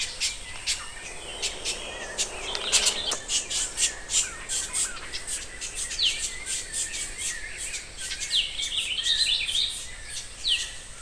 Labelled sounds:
Spotted Wren (Campylorhynchus gularis)
- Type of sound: call
- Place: El Naranjo area, San Luis Potosí, Mexico
- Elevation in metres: 200
- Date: 2000-06-06 10:00
- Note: ID certainty 100%. (Archiv. tape 104 side B track 14 seq. A)